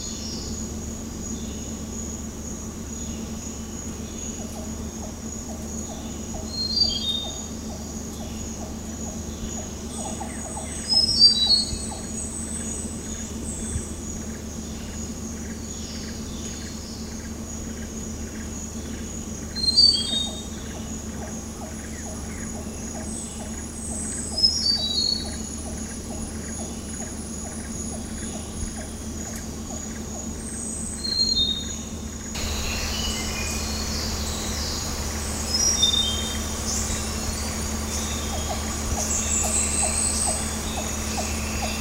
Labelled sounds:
Bornean Blue Flycatcher (Cyornis superbus)
- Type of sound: song